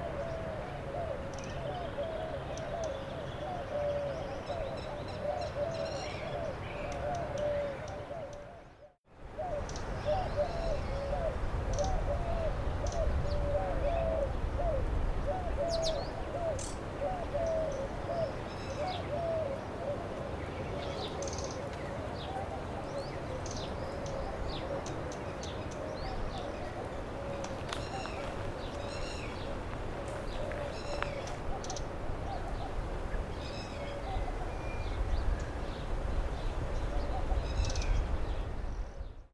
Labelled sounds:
Red-breasted Flycatcher (Ficedula parva)
- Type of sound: call